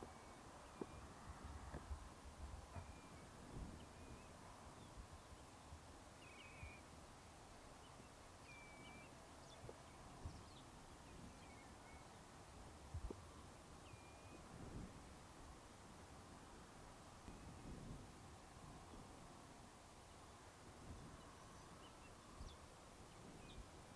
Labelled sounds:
Common Redshank (Tringa totanus)
- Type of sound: call